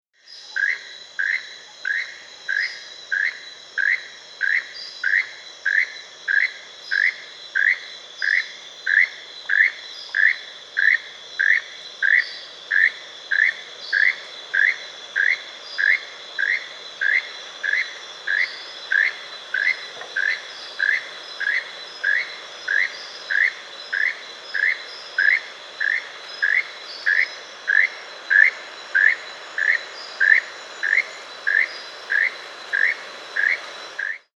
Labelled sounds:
Keel-billed Toucan (Ramphastos sulfuratus)
- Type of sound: song
- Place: Las Heliconias Lodge, Alajuela, Costa Rica
- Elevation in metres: 800
- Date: 2010-03-24 17:20